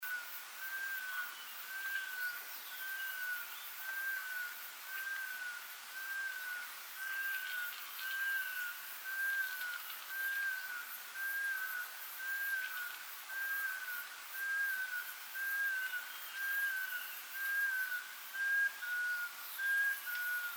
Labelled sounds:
Barred Long-tailed Cuckoo (Cercococcyx montanus)
- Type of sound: song
- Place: Rubanda, Kabale, Western Region, Uganda
- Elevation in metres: 2400
- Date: 2015-02-26 05:35
- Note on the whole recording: Habitat: garden, fields, primary montane forest